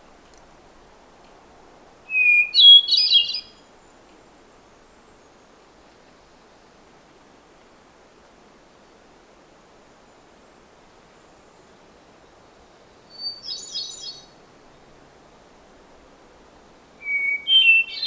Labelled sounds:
Hermit Thrush (Catharus guttatus)
- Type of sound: song